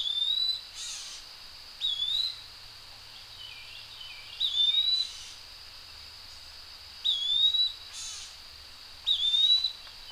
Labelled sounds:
Eastern Wood Pewee (Contopus virens)
- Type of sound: song